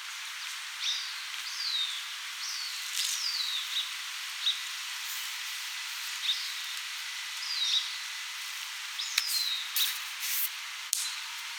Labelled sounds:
Cooper's Hawk (Accipiter cooperii)